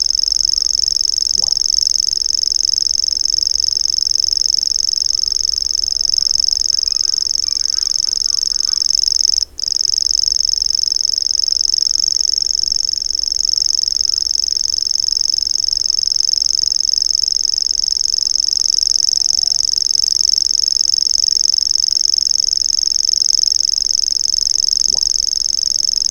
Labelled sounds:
Common Grasshopper Warbler (Locustella naevia)
- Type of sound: song